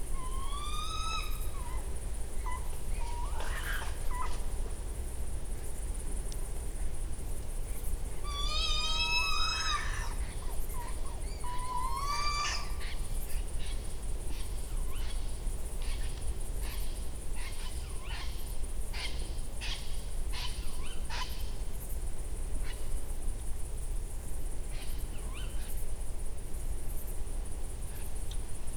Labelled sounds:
Tawny Owl (Strix aluco)